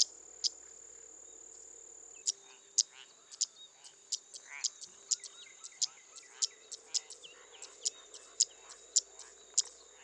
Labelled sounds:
Madagascar Cisticola (Cisticola cherina)
- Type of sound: song